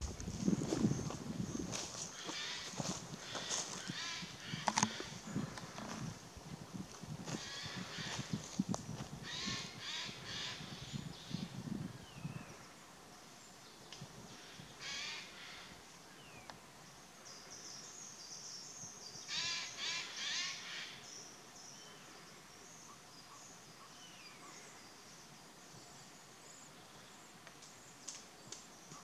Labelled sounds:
Eurasian Jay (Garrulus glandarius)
- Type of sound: alarm call
- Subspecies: cervicalis
- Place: Bouafrane, Jijel Province, Algeria
- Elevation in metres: 950
- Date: 2018-10-07 08:30